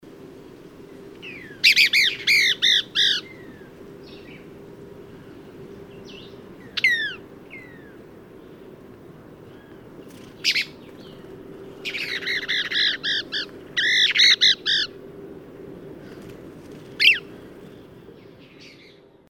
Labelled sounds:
Noronha Elaenia (Elaenia ridleyana)
- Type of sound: call
- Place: Praia do Sancho, Fernando de Noronha archipelago - PE, Brazil
- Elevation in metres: 50
- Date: 2003-07-08 07:16
- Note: Woodland and scrub at top of 50 m cliff